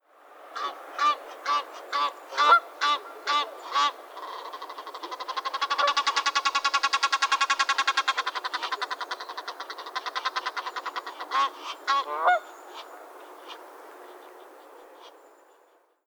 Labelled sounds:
Egyptian Goose (Alopochen aegyptiaca)
- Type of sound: call
- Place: Saarn-Mendener Ruhraue, Mülheim, Nordrhein-Westfalen, Germany
- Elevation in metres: 40
- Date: 2016-10-17 14:17